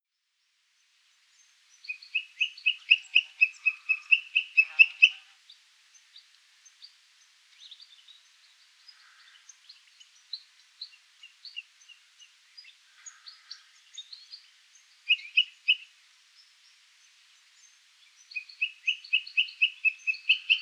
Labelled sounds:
Booted Eagle (Hieraaetus pennatus)
- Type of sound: call
- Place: Serranía de Ronda (near Ronda), Málaga, Andalucía, Spain
- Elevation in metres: 750
- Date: 2018-07-29 10:08
- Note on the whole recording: calling pair in the morning